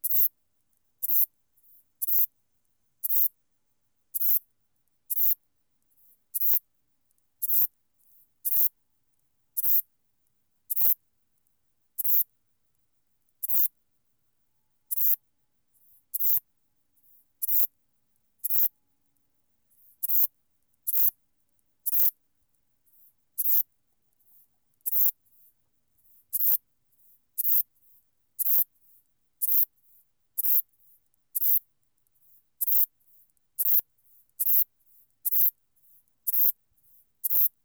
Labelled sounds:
Ephippiger diurnus
- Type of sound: calling song